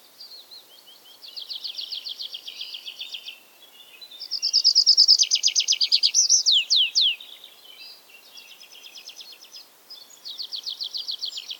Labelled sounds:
Tree Pipit (Anthus trivialis)
- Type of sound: song